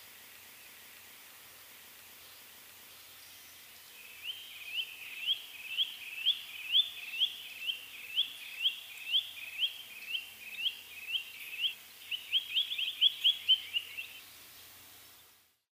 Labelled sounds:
Spotted Sandpiper (Actitis macularius)
- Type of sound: song